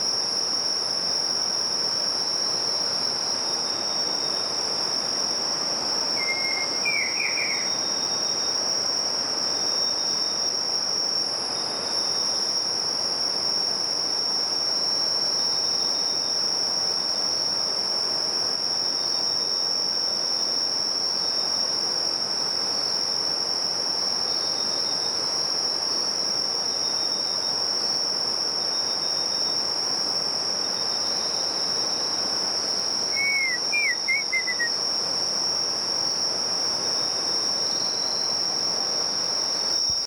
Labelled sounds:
Hook-billed Kingfisher (Melidora macrorrhina)
- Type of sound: song